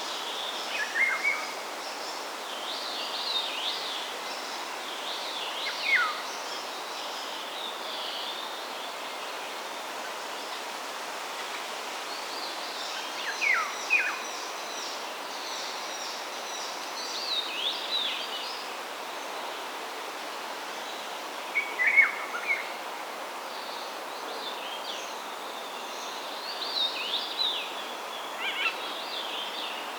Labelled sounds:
Eurasian Golden Oriole (Oriolus oriolus)